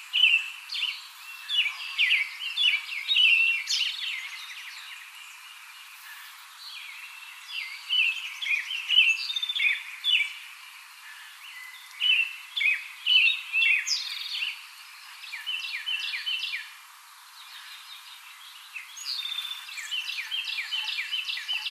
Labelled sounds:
American Robin (Turdus migratorius)